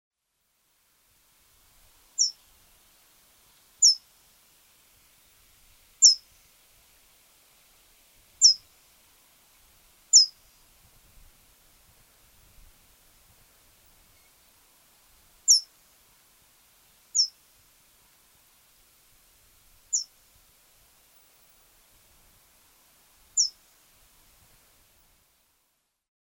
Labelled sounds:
Blue-tufted Starthroat (Heliomaster furcifer)
- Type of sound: call
- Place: San Javier, Santa Fe, Argentina